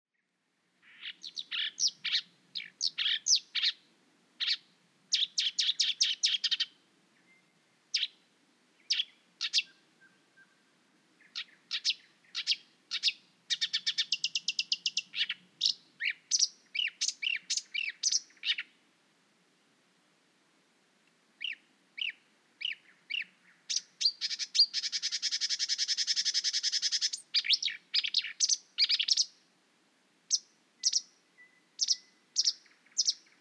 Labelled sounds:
Marsh Warbler (Acrocephalus palustris)
- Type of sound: song
- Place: Puska, Adazu poligons, Latvia
- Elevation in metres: 10
- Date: 2008-06-14 01:30